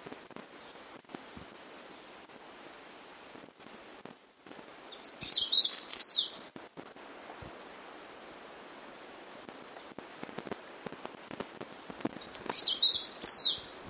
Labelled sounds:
Timor Leaf Warbler (Phylloscopus presbytes)
- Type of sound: song